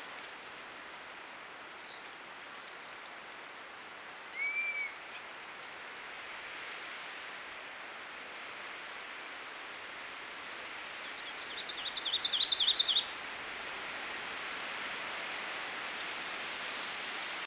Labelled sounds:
Painted Whitestart (Myioborus pictus)
- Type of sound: song